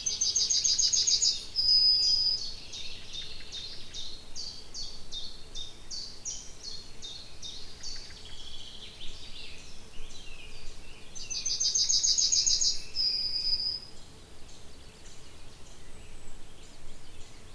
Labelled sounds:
Yellowhammer (Emberiza citrinella)
- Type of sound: song